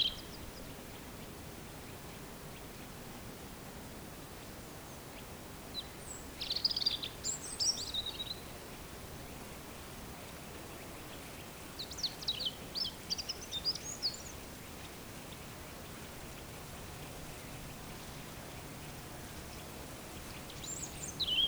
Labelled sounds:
European Robin (Erithacus rubecula)
- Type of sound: song